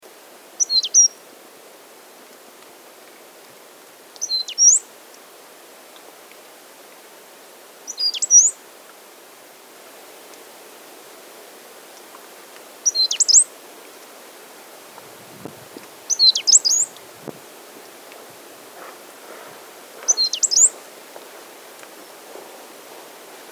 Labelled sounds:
Red-collared Myzomela (Myzomela rosenbergii)
- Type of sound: song
- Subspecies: rosenbergii
- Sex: male
- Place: Papua Barat, top of Baliem Valley, Lake Habbema trek, Indonesia
- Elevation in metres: 3300
- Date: 2013-07-21 13:06